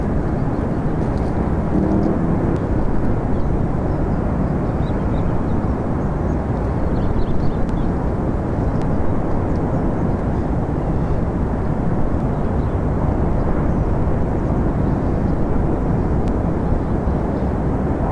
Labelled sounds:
Eurasian Penduline Tit (Remiz pendulinus)
- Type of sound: flight call
- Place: Telpost De Vulkaan, Den Haag, Zuid-Holland, Netherlands
- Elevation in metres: 30
- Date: 2022-09-29 10:00